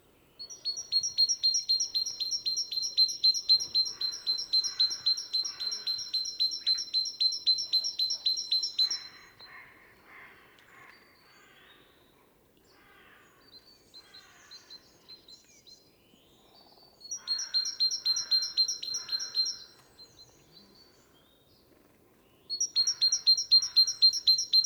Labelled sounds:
Great Tit (Parus major)
- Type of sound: song
- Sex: male
- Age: adult
- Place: Helgøya, Ringsaker, Hedmark, Norway
- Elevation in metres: 280
- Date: 2023-03-24 07:48